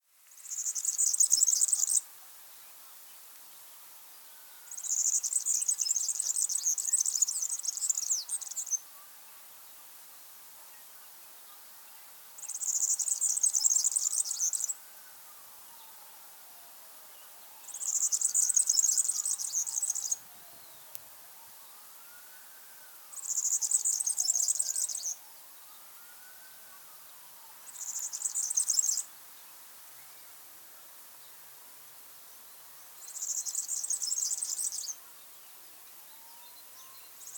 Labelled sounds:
European Serin (Serinus serinus)
- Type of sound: song
- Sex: male
- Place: Colina do Sagrado Coração de Jesus, São Vicente, Braga, Portugal
- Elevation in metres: 240
- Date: 2022-02-22 10:53